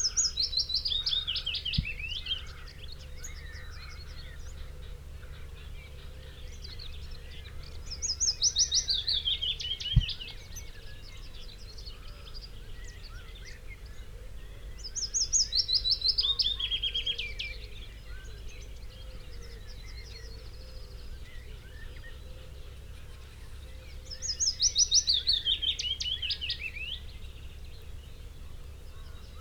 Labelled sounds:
Willow Warbler (Phylloscopus trochilus)
- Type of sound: song